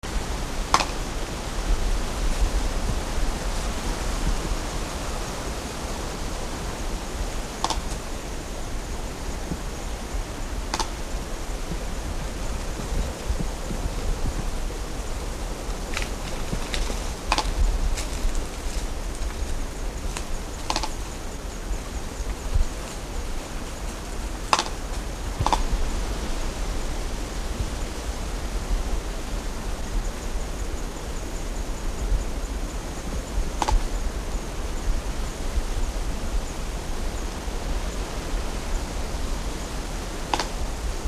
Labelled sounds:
Jabiru (Jabiru mycteria)
- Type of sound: bill snaps
- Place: El Bagual Ecological Reserve, Formosa, Argentina
- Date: 1997-06-23
- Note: One bird on nest with four eggs